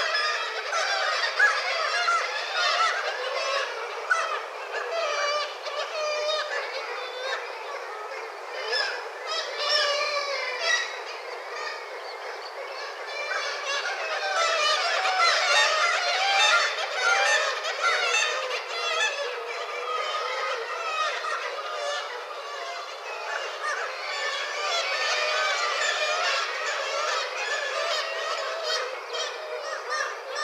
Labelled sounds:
Black-legged Kittiwake (Rissa tridactyla)